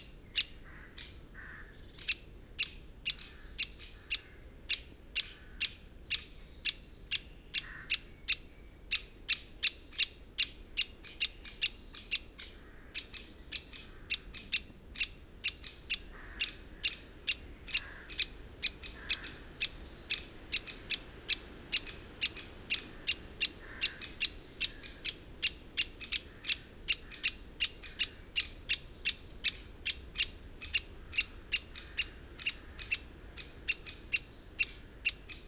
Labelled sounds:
Great Spotted Woodpecker (Dendrocopos major)